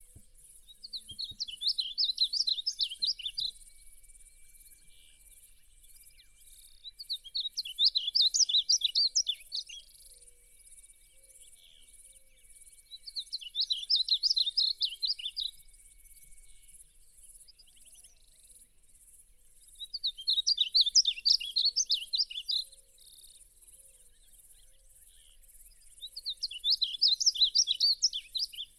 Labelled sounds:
Painted Bunting (Passerina ciris)
- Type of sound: song
- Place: General Bravo, Nuevo León, Mexico
- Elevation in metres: 260
- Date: 2017-07-21 06:30